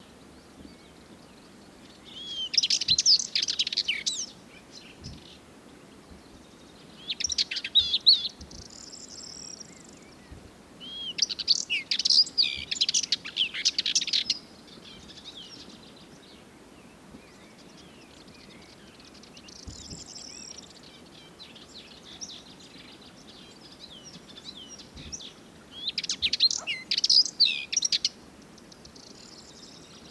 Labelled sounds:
Eastern Subalpine Warbler (Curruca cantillans)
- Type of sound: song
- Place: Ribeirinha das Umbrias, Tavira, Faro, Portugal
- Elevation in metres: 170
- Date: 2020-05-28 07:00